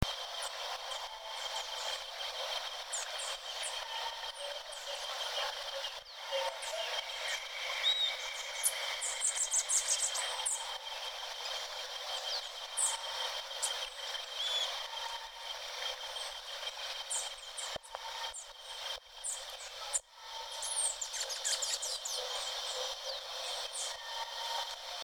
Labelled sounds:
Blue Dacnis (Dacnis cayana)
- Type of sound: call
- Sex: female, male
- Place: Santo Antônio do Pinhal, São Paulo, Brazil
- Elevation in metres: 1000
- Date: 2011-06-25 09:00